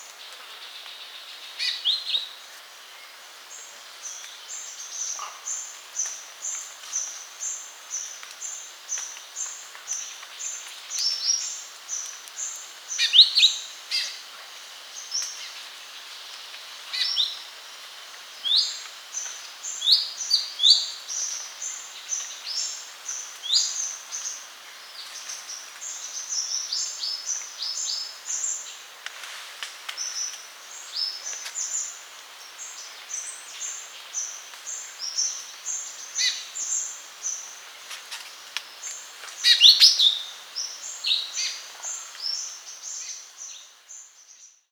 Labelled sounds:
Yellow-throated Leafbird (Chloropsis palawanensis)
- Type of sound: song
- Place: Cayulo Streamside Trail, near Puerto Princesa, Palawan, MIMAROPA, Philippines
- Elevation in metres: 30
- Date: 2024-03-20 08:39